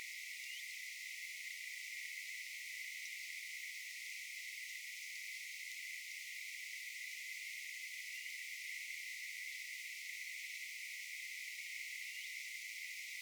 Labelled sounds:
Willow Warbler (Phylloscopus trochilus)
- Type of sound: nocturnal flight call
- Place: Forêt de Sénart (near Draveil), Essonne, Île-de-France, France
- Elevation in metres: 90
- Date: 2021-05-29 00:33
- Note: Rare during nocturnal migration. 3 calls. The "best" is the first one (the 2 others very faint)